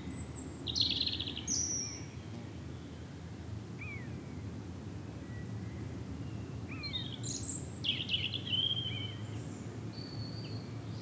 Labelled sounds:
European Robin (Erithacus rubecula)
- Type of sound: song